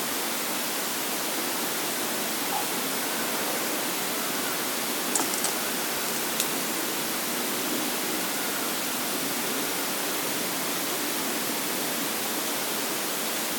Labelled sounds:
Western Screech Owl (Megascops kennicottii)
- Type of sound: call